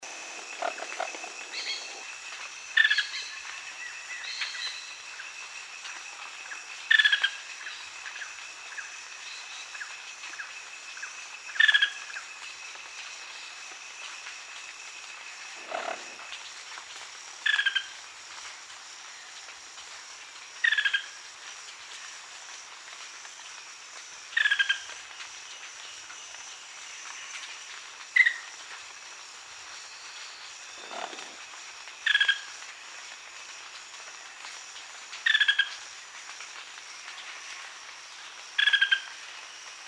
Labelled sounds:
Flammulated Bamboo Tyrant (Hemitriccus flammulatus)
- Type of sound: song, wing sound
- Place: Parque Estadual Chandless, Santa Rosa do Purus, Acre, Brazil
- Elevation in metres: 280
- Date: 2008-08-09 9:50